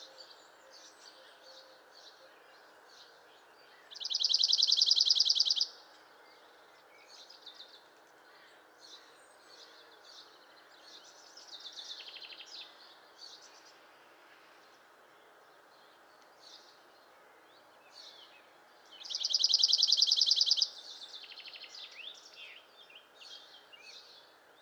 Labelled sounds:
Cirl Bunting (Emberiza cirlus)